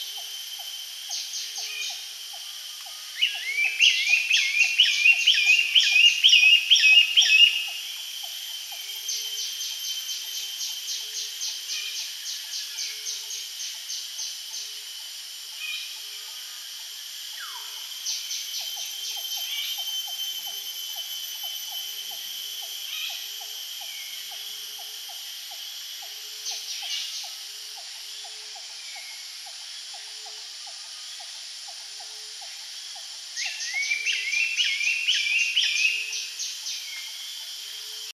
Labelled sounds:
Dusky Broadbill (Corydon sumatranus)
- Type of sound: song